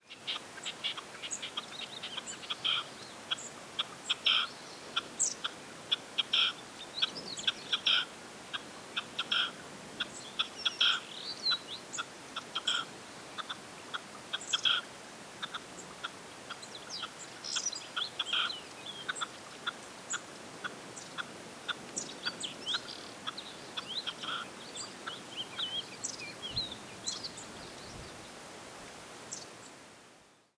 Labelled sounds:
Red-legged Partridge (Alectoris rufa)
- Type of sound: song
- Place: Azinhal, Castro Marim, Faro, Portugal
- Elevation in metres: 50
- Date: 2020-02-11 17:03